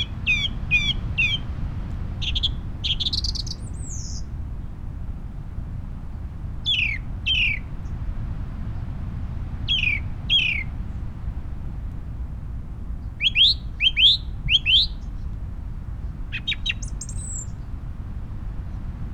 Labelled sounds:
Song Thrush (Turdus philomelos)
- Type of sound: song